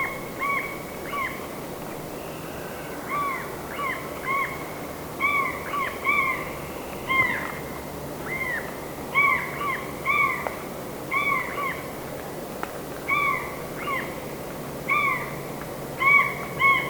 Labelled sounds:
Brown Jay (Psilorhinus morio)